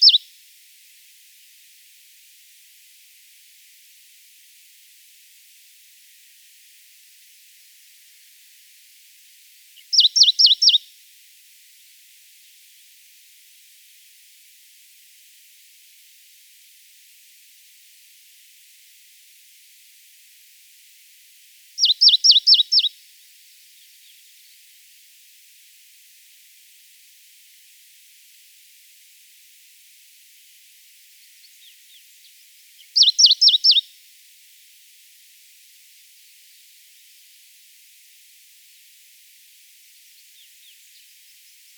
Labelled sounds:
Dusky Warbler (Phylloscopus fuscatus)
- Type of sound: song